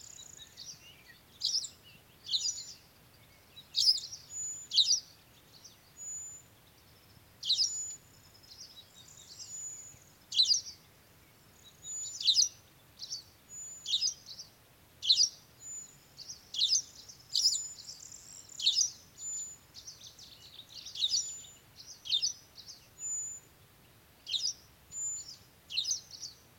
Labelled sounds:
Spanish Sparrow (Passer hispaniolensis)
- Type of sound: call